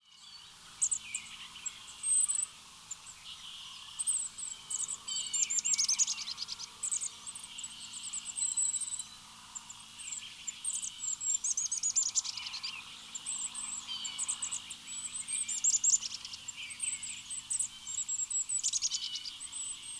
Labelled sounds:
Golden-crowned Kinglet (Regulus satrapa)
- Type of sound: call
- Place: Upper Moreland (near Bryn Athyn), Montgomery County, Pennsylvania, United States
- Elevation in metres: 60
- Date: 2023-03-17 08:34